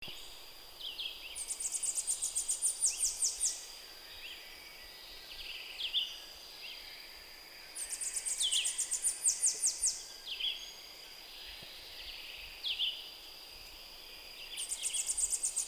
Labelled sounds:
Bananaquit (Coereba flaveola)
- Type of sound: song
- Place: Sucupira - Santa Cruz Cabrália, Bahia, Brazil
- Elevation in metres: 80
- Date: 2013-10-16 16:00
- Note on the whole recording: FCF01044 - Fonoteca Casa da Floresta